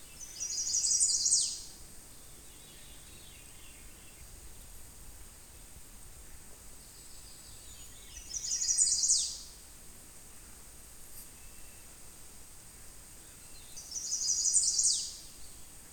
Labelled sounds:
Chestnut-sided Warbler (Setophaga pensylvanica)
- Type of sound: song